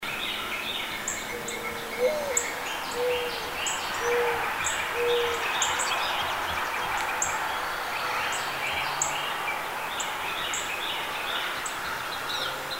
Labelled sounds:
Mourning Dove (Zenaida macroura)
- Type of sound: song
- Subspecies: carolinensis
- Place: Cove Park, Knoxville, Tenneessee, United States
- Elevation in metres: 100